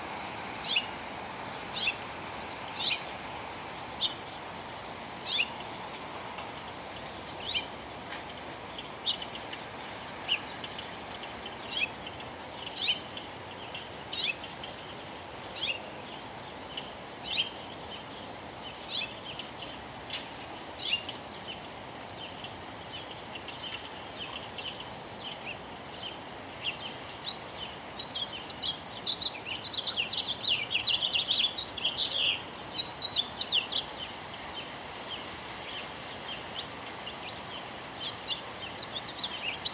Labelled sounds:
House Finch (Haemorhous mexicanus)
- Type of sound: song
- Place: Rahway, Union County, New Jersey, United States
- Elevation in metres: 10
- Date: 2021-02-23 12:00